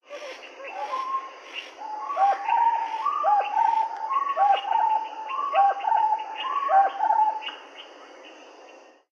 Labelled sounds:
Starred Wood Quail (Odontophorus stellatus)
- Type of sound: song
- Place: Manu Amazonia Lodge, Cuzco, Peru
- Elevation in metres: 200
- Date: 2009-07-22 06:30
- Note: ID certainty 100%. (Archiv. tape 543 side A track 7 seq. A)